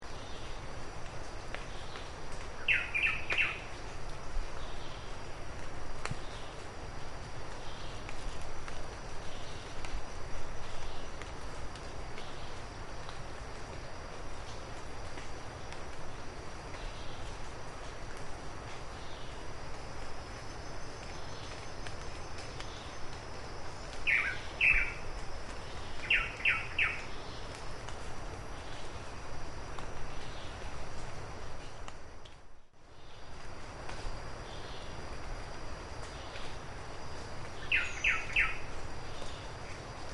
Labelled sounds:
Blue Manakin (Chiroxiphia caudata)
- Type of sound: song
- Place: Reserva Ecológica de Guapi Açu (REGUA), RJ, Brazil
- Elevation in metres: 30
- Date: 2011-11-16 09:07
- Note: Natural song from an unseen bird in less disturbed area, near a broad, buttressed tree by the trail. Short break toward the end of the cut was about 30 seconds. Recorded along the "Green trail" which is away from the main lodge grounds and wetlands and heads into the higher hills in the reserve